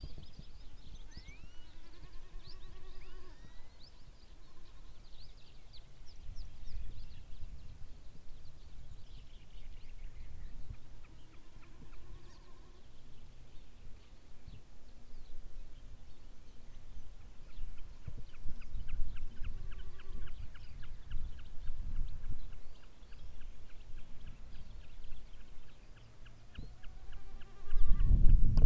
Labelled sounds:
Common Snipe (Gallinago gallinago)
- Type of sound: drumming, song
- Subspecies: gallinago
- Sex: male
- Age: adult
- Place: Pico Gaspar, Angra do Heroísmo, Azores, Portugal
- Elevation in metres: 550
- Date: 2023-04-08 10:35